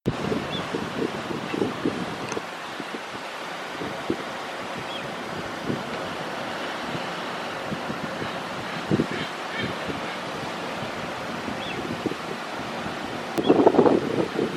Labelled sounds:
Nazca Booby (Sula granti)
- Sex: female, male
- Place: Pacific Ocean, Colombia
- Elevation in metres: 0
- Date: 2023-09-15 18:30